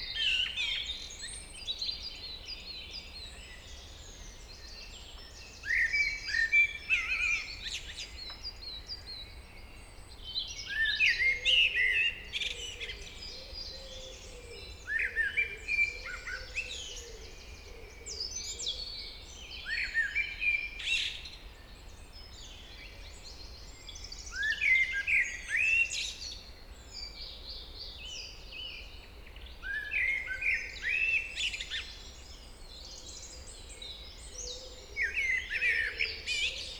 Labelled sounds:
Common Blackbird (Turdus merula)
- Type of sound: song